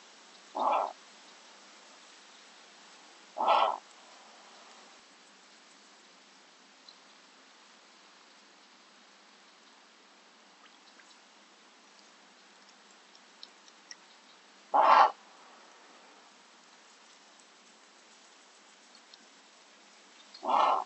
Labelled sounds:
Grey Heron (Ardea cinerea)
- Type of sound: call